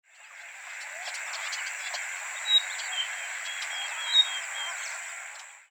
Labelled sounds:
Pygmy Batis (Batis perkeo)
- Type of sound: song
- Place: Nchorora Spring, Lake Bogoria, Kenya
- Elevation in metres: 1000
- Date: 2018-11-03 09:40